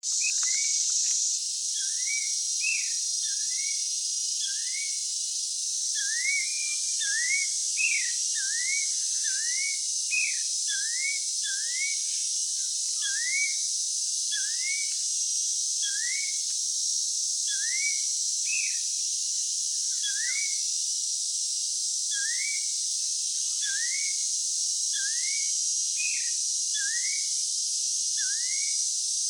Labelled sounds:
White-chested Alethe (Chamaetylas fuelleborni)
- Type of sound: duet
- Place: Inhamitanga, Cheringoma, Sofala Province, Mozambique
- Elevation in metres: 280
- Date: 2022-12-10 07:20
- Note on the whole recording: Two birds seemingly dueting